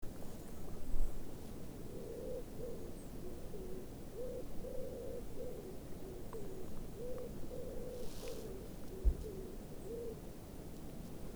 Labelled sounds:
Common Wood Pigeon (Columba palumbus)
- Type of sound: song
- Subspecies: iranica
- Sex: male
- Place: Lerik, Ardabil Province, Azerbaijan
- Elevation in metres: 2200
- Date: 2019-04-10 09:30